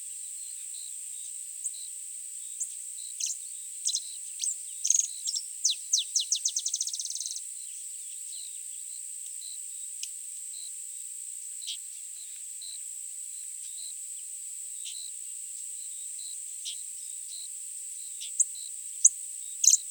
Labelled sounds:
Botteri's Sparrow (Peucaea botterii)
- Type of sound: song
- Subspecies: botterii
- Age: adult
- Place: Tláhuac (near Ciudad de México), Ciudad de México, Mexico
- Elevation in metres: 2200
- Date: 2020-07-14 07:30